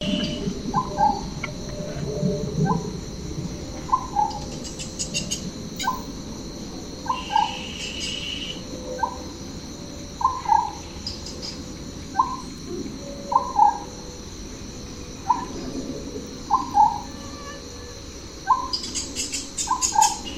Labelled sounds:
Oriental Scops Owl (Otus sunia)
- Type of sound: call
- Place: Bondla Wildlife Sanctuary, North Goa, Goa, India
- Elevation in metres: 320
- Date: 2019-11-12 18:30
- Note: At dusk with several birds settling down to roost